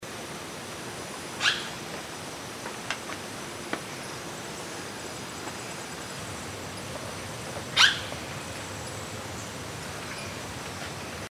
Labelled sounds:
Makira Honeyeater (Meliarchus sclateri)
- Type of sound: call
- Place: lower Baranaigasi Ridge, Makira, Solomon Islands
- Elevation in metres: 350
- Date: 2006-12-09 06:06
- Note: Not seen. Tape ref. B 23, 25